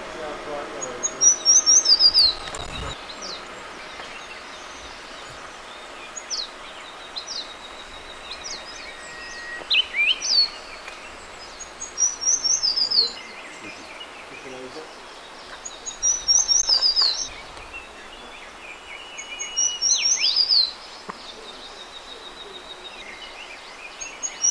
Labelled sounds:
Sulphur-breasted Warbler (Phylloscopus ricketti)
- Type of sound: song